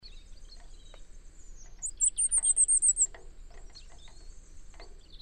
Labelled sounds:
Goldcrest (Regulus regulus)
- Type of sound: call
- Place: Cabrita, Terceira, Azores, Portugal
- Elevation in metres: 440
- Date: 2023-09-14 09:30
- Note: Raindrops on parabola